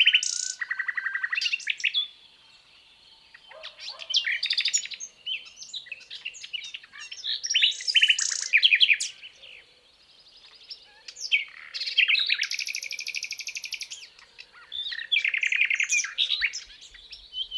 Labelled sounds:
Common Nightingale (Luscinia megarhynchos)
- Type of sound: song